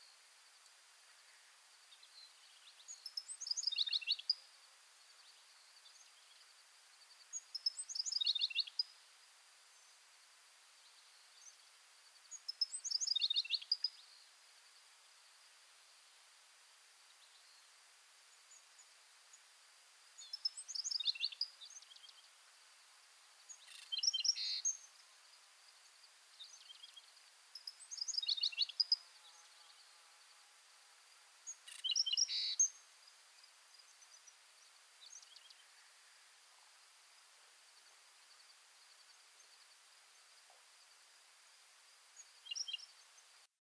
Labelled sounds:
Black-throated Sparrow (Amphispiza bilineata)
- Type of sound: song